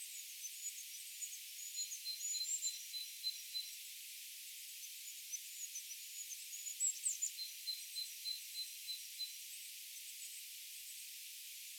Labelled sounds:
Great Tit (Parus major)
- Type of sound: song